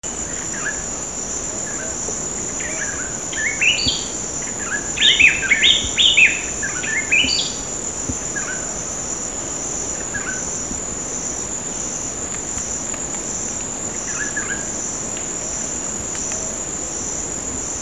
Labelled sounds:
Long-billed Wren (Cantorchilus longirostris)
- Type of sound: call, song
- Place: Brazil Garuva Road, Santa Catarina, Brazil
- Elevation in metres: 10
- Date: 2006-12-22 00:50